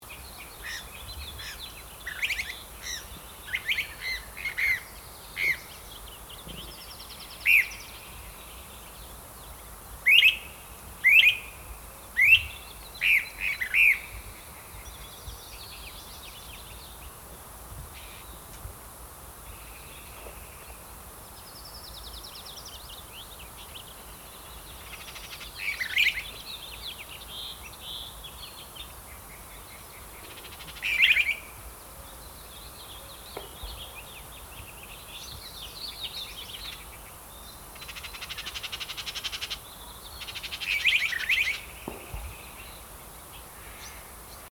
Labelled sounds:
Brown-crested Flycatcher (Myiarchus tyrannulus)
- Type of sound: call
- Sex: female, male
- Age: adult
- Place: Planet, La Paz County, Arizona, United States
- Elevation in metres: 180
- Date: 2022-05-13 06:00
- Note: Pair about 15m away in narrow strip of cottonwoods near riparian